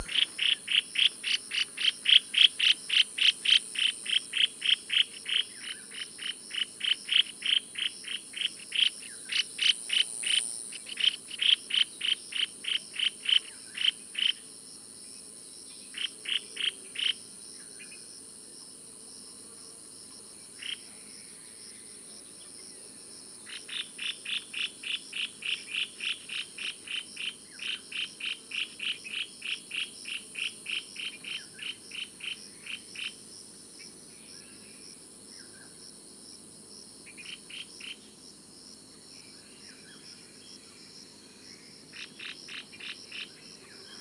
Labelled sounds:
Taiwan Scimitar Babbler (Pomatorhinus musicus)
- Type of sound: call
- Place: Huben, Taiwan
- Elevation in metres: 240
- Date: 2020-05-31 06:00